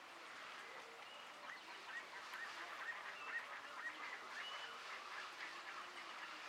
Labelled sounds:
Andean Guan (Penelope montagnii)
- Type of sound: call
- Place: Bogotá, Cerro de Monserrate, Colombia
- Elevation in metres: 3200
- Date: 2016-12-09 16:25
- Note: Two birds high in shrubs below me on hillside